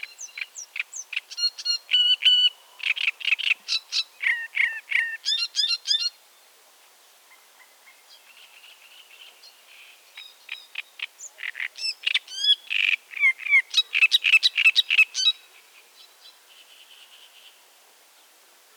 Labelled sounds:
Great Reed Warbler (Acrocephalus arundinaceus)
- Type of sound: song